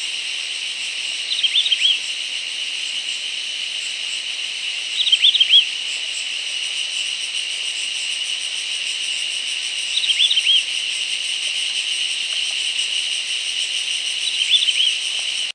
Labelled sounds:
Chin Hills Wren-Babbler (Spelaeornis oatesi)
- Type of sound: song